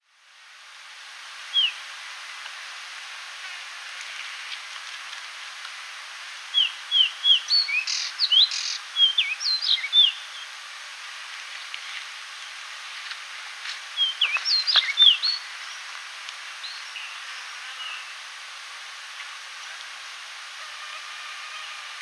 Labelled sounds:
Pied Bush Chat (Saxicola caprata)
- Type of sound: call, song
- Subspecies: burmanicus
- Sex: male
- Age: adult
- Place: Pha Chong Sai, Muang Yai, Wiang Kaen District, Chiang Rai, Thailand
- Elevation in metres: 650
- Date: 2023-03-12 13:31